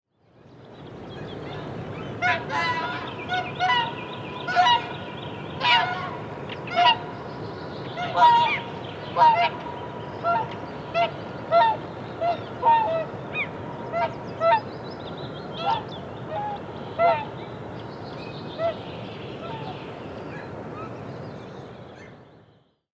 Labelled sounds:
Whooper Swan (Cygnus cygnus)
- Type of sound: flight call
- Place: Storsjödeltat, Ljungdalen Jämtland, Sweden
- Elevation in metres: 550
- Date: 2022-06-02 07:30